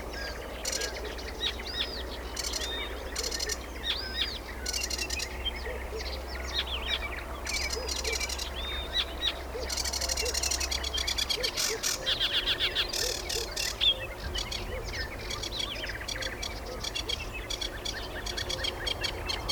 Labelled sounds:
Sedge Warbler (Acrocephalus schoenobaenus)
- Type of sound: song